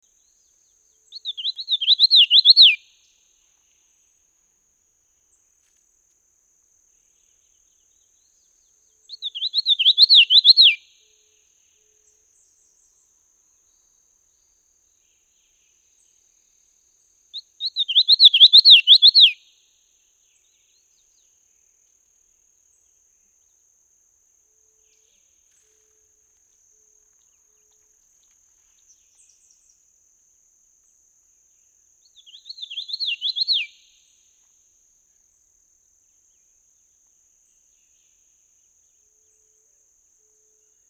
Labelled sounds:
Bahama Yellowthroat (Geothlypis rostrata)
- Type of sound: song
- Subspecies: tanneri
- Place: Lucayan Estates, West Grand Bahama, Bahamas
- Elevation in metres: 10
- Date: 2016-05-17 06:40
- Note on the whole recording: songs from the same bird as in XC331611, in response to playback